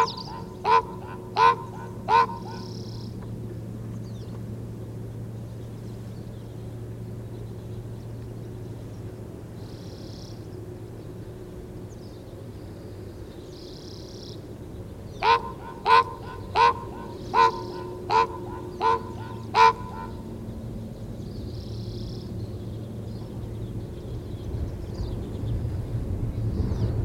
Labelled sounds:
Northern Raven (Corvus corax)